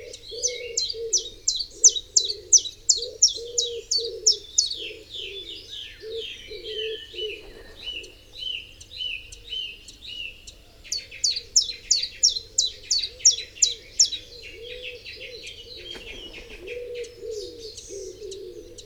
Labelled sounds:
Common Chiffchaff (Phylloscopus collybita)
- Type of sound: song